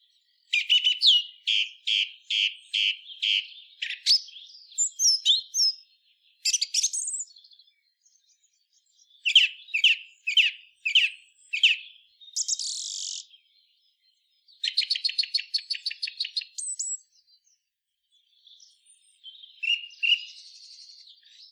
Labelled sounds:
Song Thrush (Turdus philomelos)
- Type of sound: song